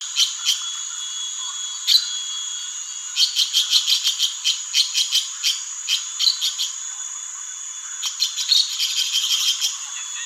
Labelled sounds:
Golden-winged Parakeet (Brotogeris chrysoptera)
- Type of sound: call
- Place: Cristalino Jungle Lodge, MT, Brazil
- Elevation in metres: 260
- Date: 2017-08-06 07:00